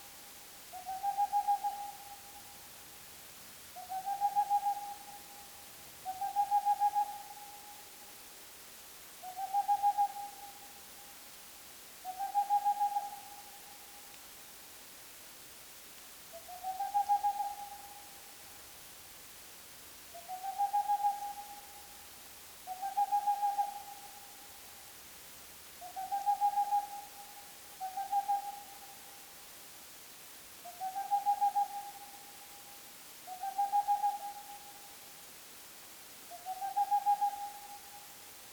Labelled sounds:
Boreal Owl (Aegolius funereus)